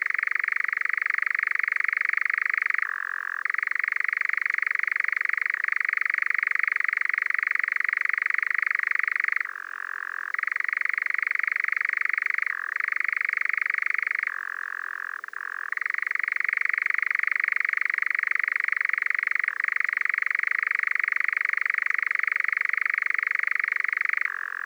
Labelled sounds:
European Nightjar (Caprimulgus europaeus)
- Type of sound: song